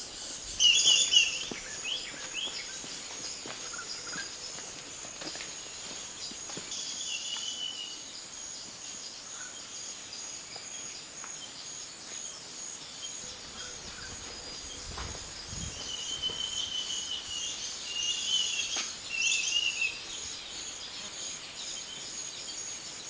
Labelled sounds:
Diederik Cuckoo (Chrysococcyx caprius)
- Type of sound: song
- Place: Offinso Forest, Ghana
- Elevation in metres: 300
- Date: 2021-10-31 11:30